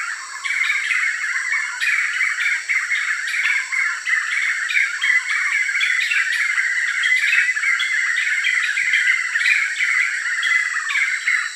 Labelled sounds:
Black-fronted Nunbird (Monasa nigrifrons)
- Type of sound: song